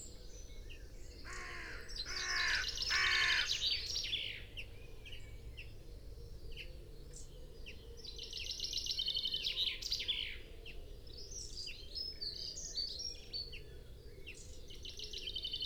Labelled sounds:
Carrion Crow (Corvus corone)
- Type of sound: call
- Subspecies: corone
- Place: Ryedale District, (near Helperthorpe), North Yorkshire, England, United Kingdom
- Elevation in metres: 80
- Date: 2019-03-26 05:33